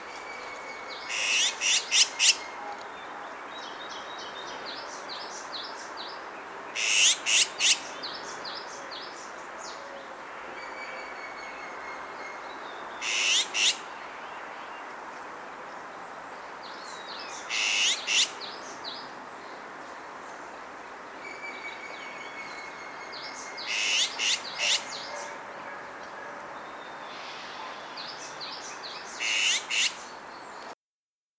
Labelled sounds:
Azure-winged Magpie (Cyanopica cyanus)
- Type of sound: call
- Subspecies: cyanus
- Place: Wolpyeong-dong area, West Daejeon, South Korea
- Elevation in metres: 80
- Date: 2014-04-23 08:00